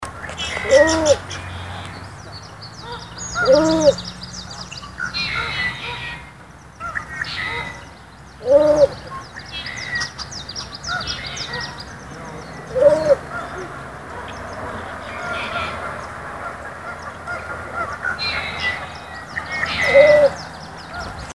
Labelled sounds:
Least Bittern (Ixobrychus exilis)
- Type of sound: call
- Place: Laguna Niguel, Orange County, California, United States
- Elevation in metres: 50
- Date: 2016-04-10 19:00
- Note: I was about 4 to 5 feet away from the Least Bittern that is calling in this sound byte. It was tucked away in the bulrushes. I did see it fly out eventually toward the walk bridge and then return. A second Least Bittern can be heard within this clip